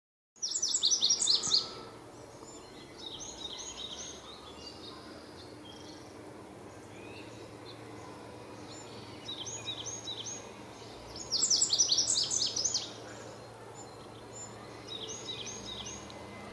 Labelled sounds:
Lazuli Bunting (Passerina amoena)
- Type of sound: song
- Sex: male
- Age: adult
- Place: Vancouver Island (near Victoria), Capital, British Columbia, Canada
- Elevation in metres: 50
- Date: 2021-05-12 11:00
- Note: Songs at 0:00, 0:11